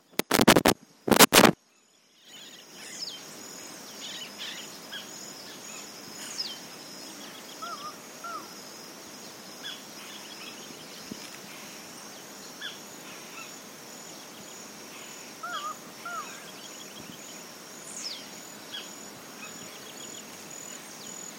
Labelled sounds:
Buckley's Forest Falcon (Micrastur buckleyi)
- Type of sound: song
- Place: Trail near Igarapé Pontal (river), Serra do Pardo National Park., Brazil
- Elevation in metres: 180
- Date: 2012-04-17 08:00